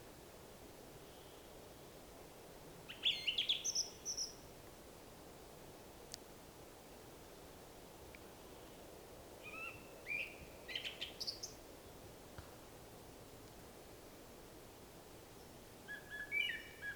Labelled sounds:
Song Thrush (Turdus philomelos)
- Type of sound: song